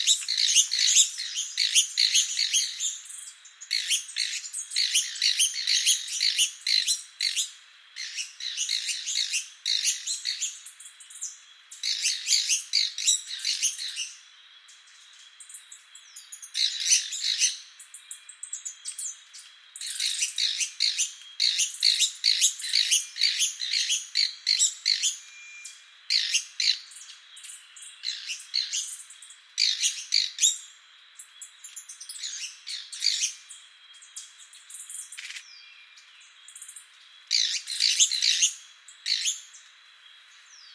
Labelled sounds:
Crested Ant Tanager (Habia cristata)
- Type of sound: call
- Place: Otun Quimbaya, Colombia
- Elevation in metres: 2000
- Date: 2017-01-12 08:30